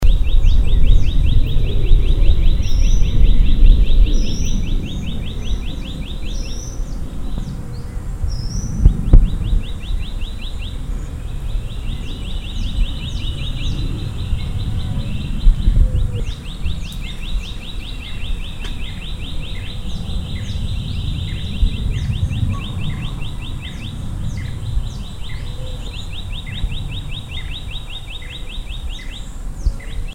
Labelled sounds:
Scrub Greenlet (Hylophilus flavipes)
- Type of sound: song
- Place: Parque Nacional Natural Macuira, Colombia
- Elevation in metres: 500
- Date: 2005-07-05 08:00